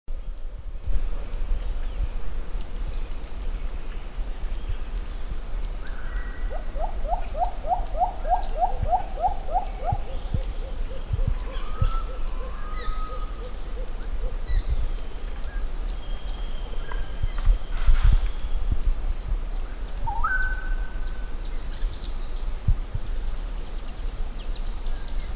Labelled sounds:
Amboyna Cuckoo-Dove (Macropygia amboinensis)
- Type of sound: song
- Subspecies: amboinensis
- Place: Wamlana Village logging road, Buru, Moluccas, Indonesia
- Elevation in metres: 850
- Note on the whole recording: Recorded in October 2012 by James Eaton